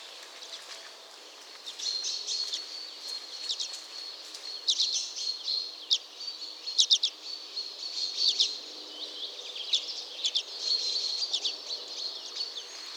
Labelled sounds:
Lesser Redpoll (Acanthis cabaret)
- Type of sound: flight call
- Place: Saint-Léger-en-Yvelines, Yvelines, Île-de-France, France
- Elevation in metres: 130
- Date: 2021-02-21 08:00